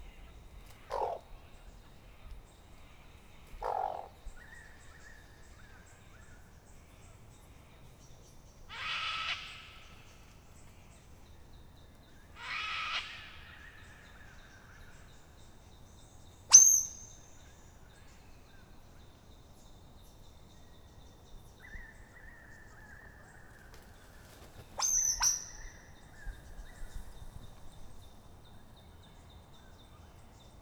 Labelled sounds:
Superb Lyrebird (Menura novaehollandiae)
- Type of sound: alarm call